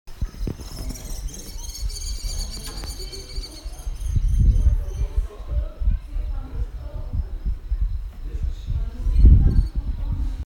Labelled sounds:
Malagasy Kestrel (Falco newtoni)
- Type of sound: call
- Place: Antananarivo, Antananarivo Avaradrano, Antananarivo Province, Madagascar
- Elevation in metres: 1300
- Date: 2020-12-29 11:20